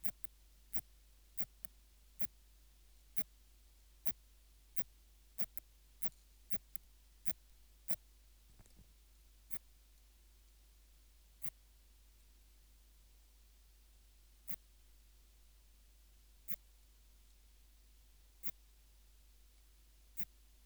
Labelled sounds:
Sickle-bearing Bush-cricket (Phaneroptera falcata)